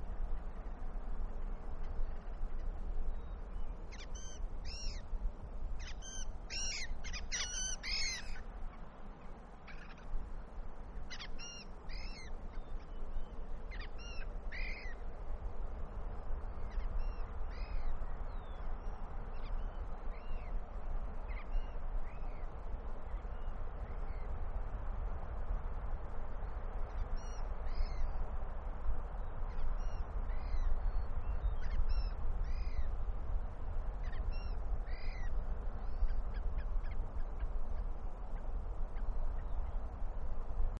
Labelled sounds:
White-tailed Ptarmigan (Lagopus leucura)
- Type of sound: call